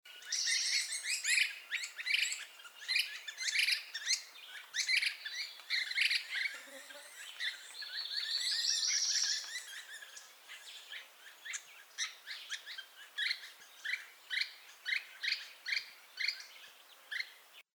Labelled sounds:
Nutting's Flycatcher (Myiarchus nuttingi)
- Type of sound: call
- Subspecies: inquietus
- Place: Carretera 16--Km 196, Onavas, Sonora, Mexico
- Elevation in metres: 900
- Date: 2006-07-12 13:50